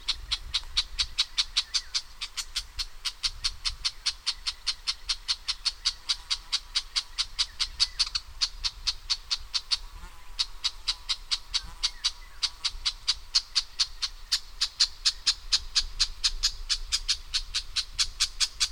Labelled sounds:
Red-backed Shrike (Lanius collurio)
- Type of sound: alarm call